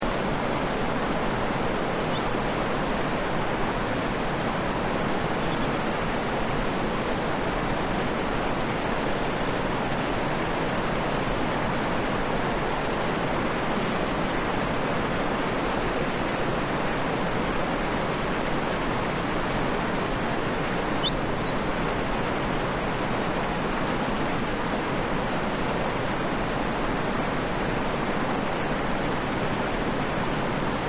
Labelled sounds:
Taczanowski's Tinamou (Nothoprocta taczanowskii)
- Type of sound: Song
- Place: Obrajes, 40 minutes downstream from Pelechuco, La Paz, Bolivia
- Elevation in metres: 3300
- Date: 1994-01-18 19:10
- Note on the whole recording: Certainty: 99%. At dusk